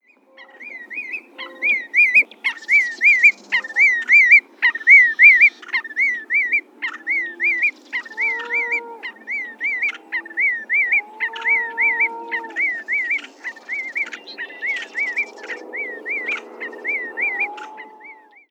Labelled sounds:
Willet (Tringa semipalmata)
- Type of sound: call
- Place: Marble Hot Springs Road, Loyalton, CA, United States
- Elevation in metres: 1500
- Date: 2013-06-09 6:42